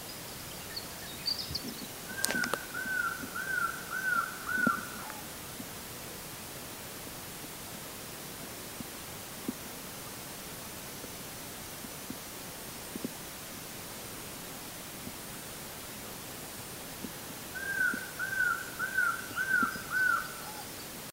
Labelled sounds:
Running Coua (Coua cursor)
- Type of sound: song